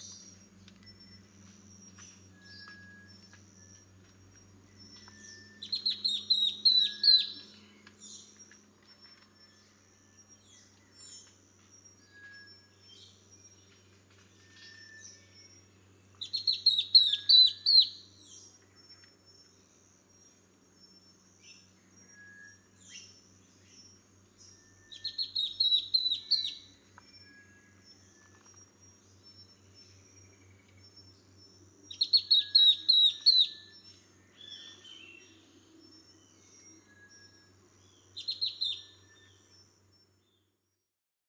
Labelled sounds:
Black-throated Antbird (Myrmophylax atrothorax)
- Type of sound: song